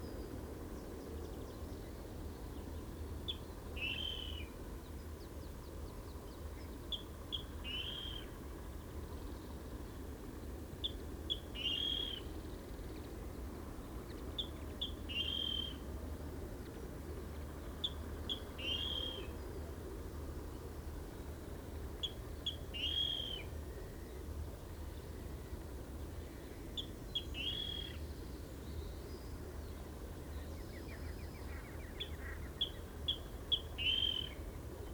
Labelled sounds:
Water Rail (Rallus aquaticus)